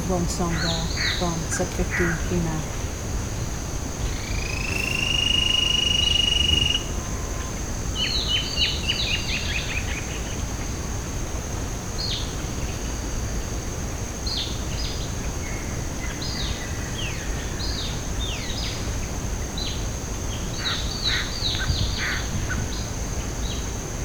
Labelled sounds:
Grey Antbird (Cercomacra cinerascens)
- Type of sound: song